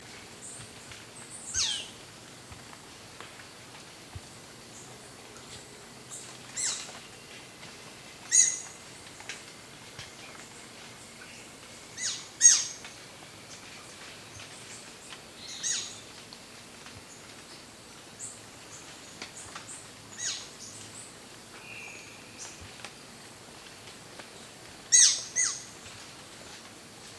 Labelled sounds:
Black-throated Grosbeak (Saltator fuliginosus)
- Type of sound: call
- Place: Ubatuba - Folha Seca road, Sao Paulo, Brazil
- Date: 2004-07-23 09:45
- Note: ID certainty 100%. (Archiv. tape 322 side A track 17 seq. C)